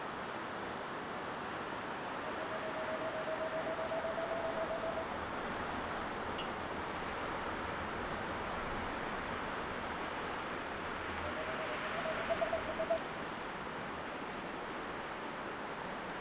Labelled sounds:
Boreal Owl (Aegolius funereus)
- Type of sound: alarm call, begging call, call
- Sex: female
- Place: Grande-Rivière Château, Jura, Bourgogne-Franche-Comté, France
- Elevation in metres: 1100
- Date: 2021-04-09 23:00